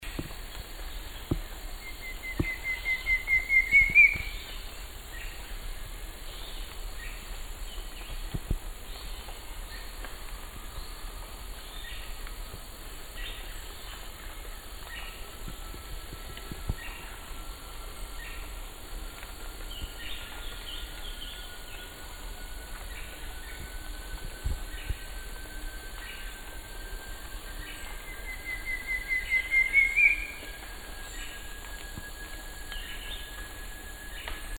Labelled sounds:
Speckle-breasted Antpitta (Cryptopezus nattereri)
- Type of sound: song
- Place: Sao Jose dos Campos, state of Sao Paulo, Brazil
- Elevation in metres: 700
- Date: 2013-02-17 07:00